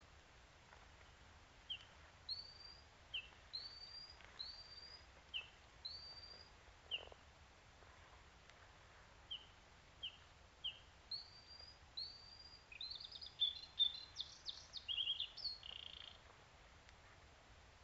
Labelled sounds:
Bluethroat (Luscinia svecica)
- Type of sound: song
- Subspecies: volgae
- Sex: male
- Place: Poretskiy rayon, Chuvashia, Russian Federation
- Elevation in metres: 80
- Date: 2013-04-20 21:30